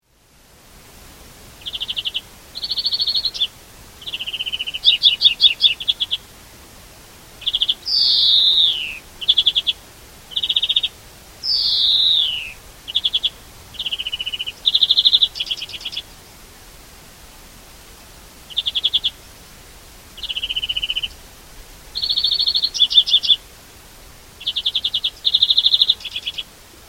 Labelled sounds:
European Greenfinch (Chloris chloris)
- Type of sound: song
- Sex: male
- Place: Belotrup, Strelcha, Pazardzhik Province, Bulgaria
- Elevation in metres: 650
- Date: 2015-07-16 20:00